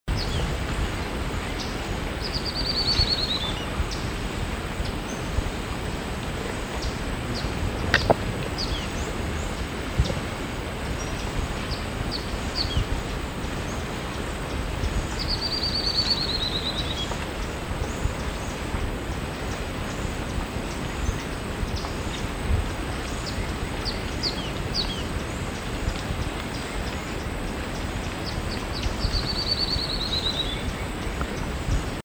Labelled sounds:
Grey Elaenia (Myiopagis caniceps)
- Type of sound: call, song
- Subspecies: cinerea
- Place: Sucumbíos: Garzacocha, Ecuador
- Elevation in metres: 190
- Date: 2007-10-07